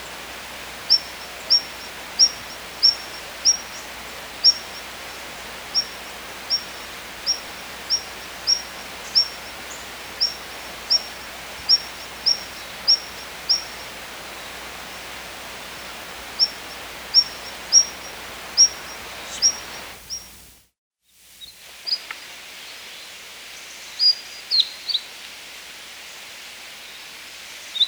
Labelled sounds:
Rufous-gorgeted Flycatcher (Ficedula strophiata)